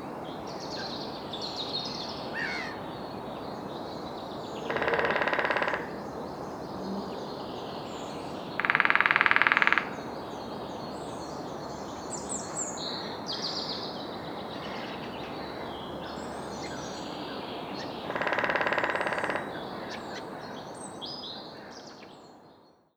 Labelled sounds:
Lesser Spotted Woodpecker (Dryobates minor)
- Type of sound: drumming